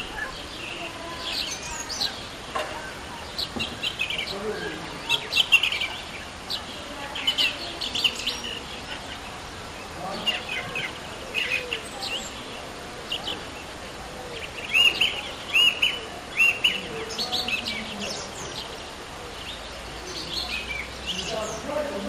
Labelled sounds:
Song Thrush (Turdus philomelos)
- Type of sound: song